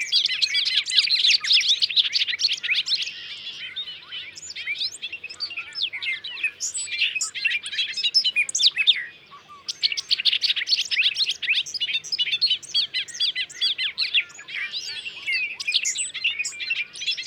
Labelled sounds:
Bobolink (Dolichonyx oryzivorus)
- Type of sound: song